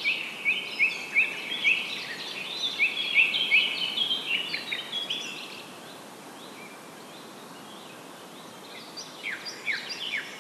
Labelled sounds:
Song Thrush (Turdus philomelos)
- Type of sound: song